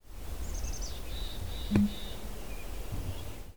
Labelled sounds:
Dusky Grouse (Dendragapus obscurus)
- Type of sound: call
- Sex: male
- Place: Trail Ridge Road, Larimer Co., Colorado, United States
- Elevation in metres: 3700
- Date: 2016-05-30 05:14
- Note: Single male did wing flaps which I just missed recording and one hoot. I was about 2 miles high along Trail Ridge Road